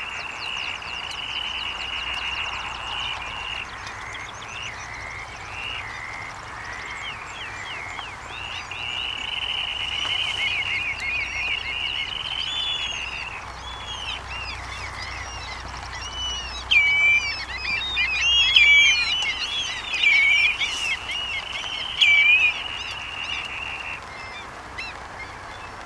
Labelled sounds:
Dunlin (Calidris alpina)
- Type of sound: song